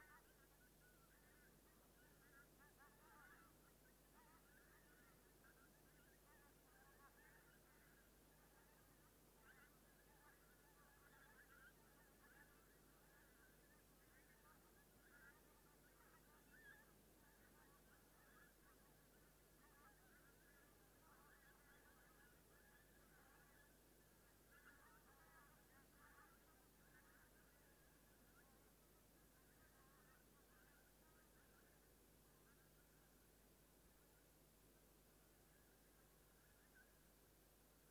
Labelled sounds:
Pink-footed Goose (Anser brachyrhynchus)
- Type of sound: nocturnal flight call